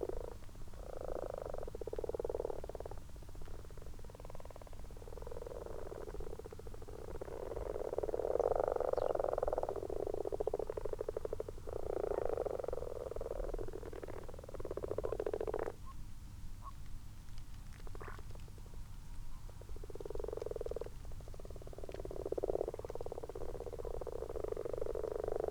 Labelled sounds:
Common Frog (Rana temporaria)
- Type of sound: advertisement call